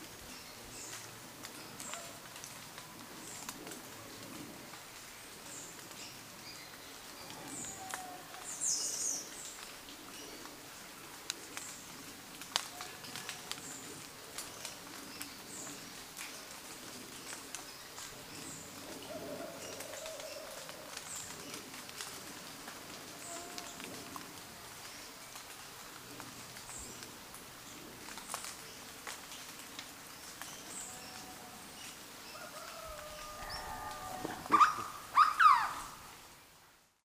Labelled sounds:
Hooded Berryeater (Carpornis cucullata)
- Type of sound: song